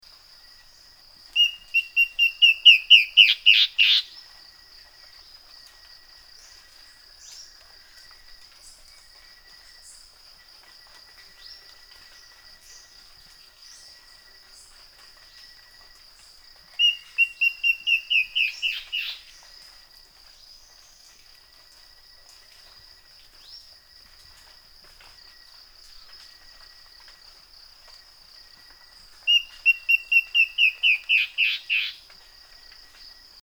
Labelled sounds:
Imeri Warbling Antbird (Hypocnemis flavescens)
- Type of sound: song
- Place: Mitu, Vaupes, Colombia
- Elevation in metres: 190
- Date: 2011-06-09 07:15
- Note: song from a male bird in response to playback